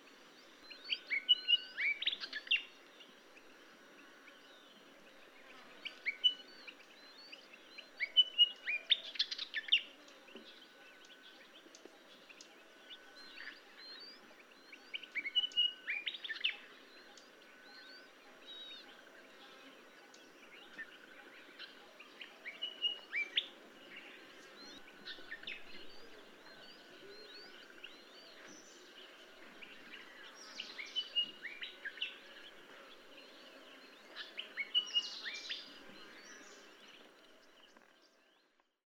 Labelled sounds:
White-browed Fantail (Rhipidura aureola)